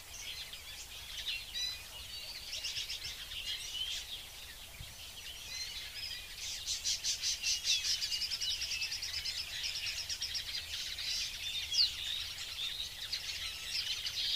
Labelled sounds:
Common Linnet (Linaria cannabina)